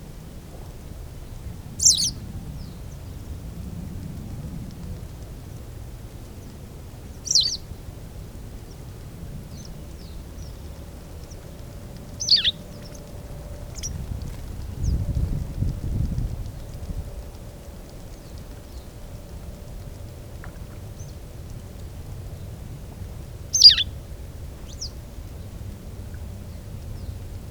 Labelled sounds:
White Wagtail (Motacilla alba)
- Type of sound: call